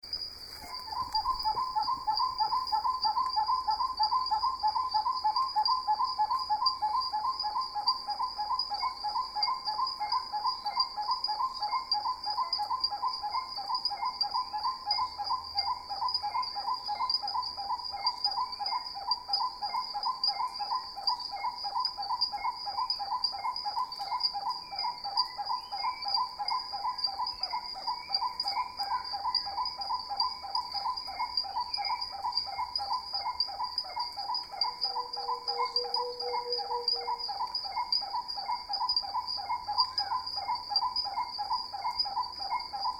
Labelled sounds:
Spot-winged Wood Quail (Odontophorus capueira)
- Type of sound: song
- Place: São Bernardo do Campo, São Bernardo do Campo, São Paulo, Brazil
- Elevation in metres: 800
- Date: 2016-11-22 19:00